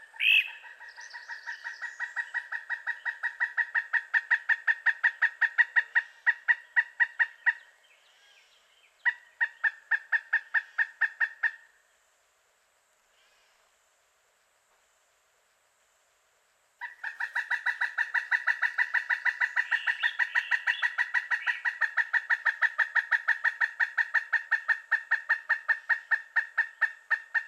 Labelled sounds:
Pileated Woodpecker (Dryocopus pileatus)
- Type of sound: call